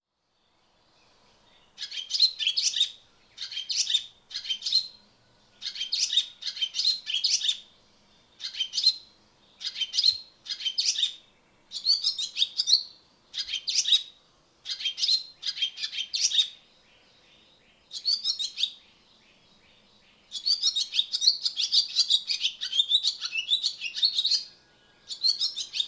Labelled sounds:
Barn Swallow (Hirundo rustica)
- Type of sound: song
- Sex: male
- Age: adult
- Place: Campo Charro (near Matilla de los Caños del Río), Salamanca, Castilla y León, Spain
- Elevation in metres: 800
- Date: 2024-04-19 6:45
- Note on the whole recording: Singing from a telephone wire